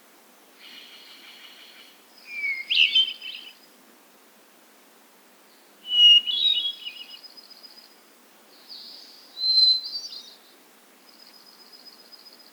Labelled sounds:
Hermit Thrush (Catharus guttatus)
- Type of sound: song